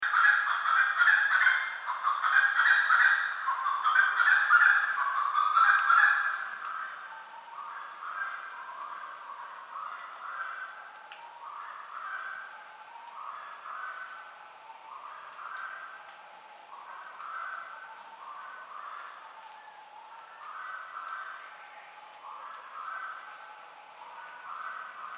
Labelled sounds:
Russet-naped Wood Rail (Aramides albiventris)
- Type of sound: song
- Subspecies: cajaneus
- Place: La Selva Biological Station, Costa Rica
- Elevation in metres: 60
- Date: 2016-11-30 12:04